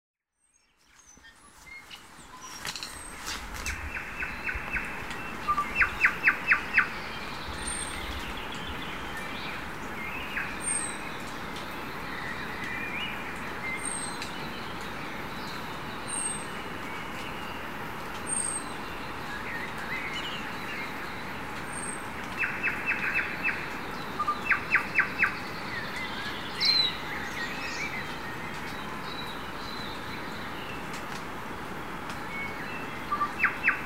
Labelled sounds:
Tui (Prosthemadera novaeseelandiae)
- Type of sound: call, song
- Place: Fox River, Buller District, West Coast, New Zealand
- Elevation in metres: 40
- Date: 2016-12-10 10:10
- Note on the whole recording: Individual foraging in trees in wet riverine forest, in between chasing (or being chased by) other tuis. Rather windy. recording was filtered to remove low rumbling noise. Recording Equipment: Sennheiser ME 67, Sounddevices 702